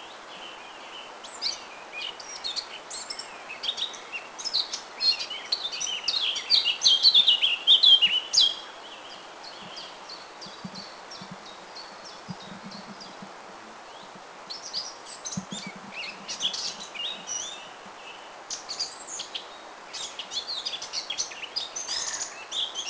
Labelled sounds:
Eurasian Blackcap (Sylvia atricapilla)
- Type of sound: song